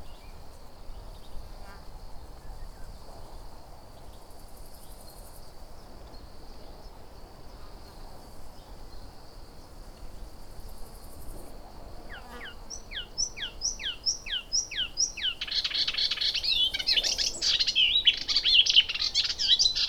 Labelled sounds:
Melodious Warbler (Hippolais polyglotta)
- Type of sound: song